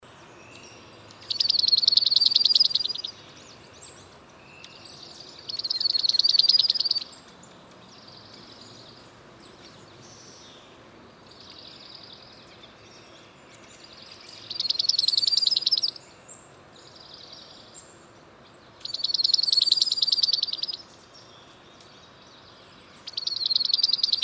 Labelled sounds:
Dark-eyed Junco (Junco hyemalis)
- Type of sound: call, song
- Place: Brookline, Hillsborough County, New Hampshire, United States
- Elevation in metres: 70
- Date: 2021-03-21 10:30